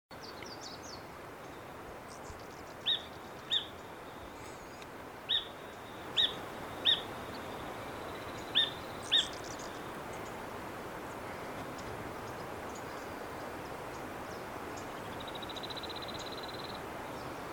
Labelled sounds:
Unicolored Tapaculo (Scytalopus unicolor)
- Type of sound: call
- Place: Bosque Cachil, Peru
- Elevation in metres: 2500
- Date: 2010-07-15 07:45
- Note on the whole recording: first cut, natural 'keep' calls; second cut, 'keep' calls in respnse to playback of first cut. recorded in semi-humid scrub outside of B. Cachil